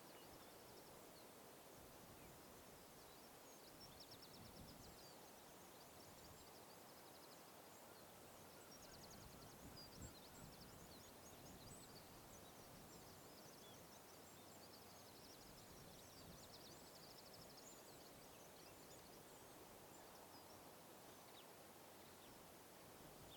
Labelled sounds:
European Rock Pipit (Anthus petrosus)
- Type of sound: song